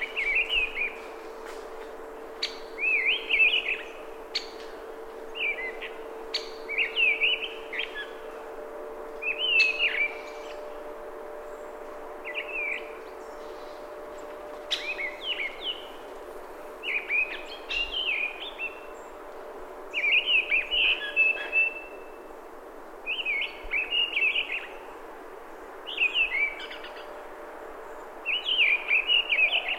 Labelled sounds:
Mistle Thrush (Turdus viscivorus)
- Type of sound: song